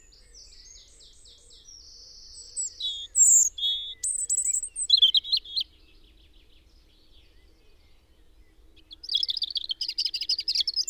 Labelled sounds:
European Robin (Erithacus rubecula)
- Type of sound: song